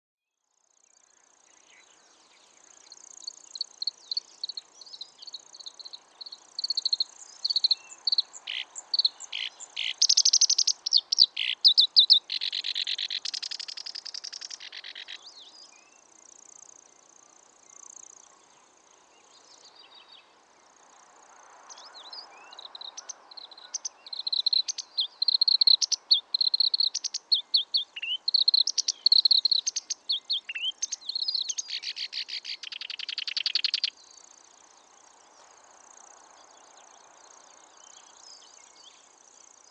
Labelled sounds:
Black-browed Reed Warbler (Acrocephalus bistrigiceps)